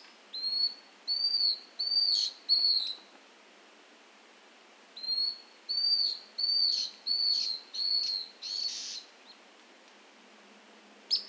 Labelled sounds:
Scaled Antbird (Drymophila squamata)